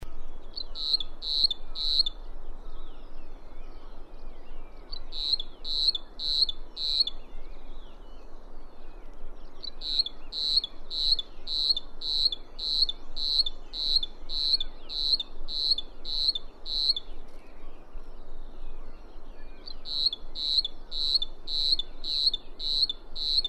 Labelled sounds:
Russet Bush Warbler (Locustella mandelli)
- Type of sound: song
- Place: Mandala Pass, Arunachal Pradesh, India
- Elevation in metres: 2000
- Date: 2011-04-15 08:30